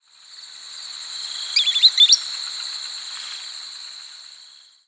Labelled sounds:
Green Sandpiper (Tringa ochropus)
- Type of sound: flight call
- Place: Wat Yai Paddyfields, Wiang Kaen District, Chiang Rai, Thailand
- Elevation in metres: 360
- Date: 2023-10-18 17:45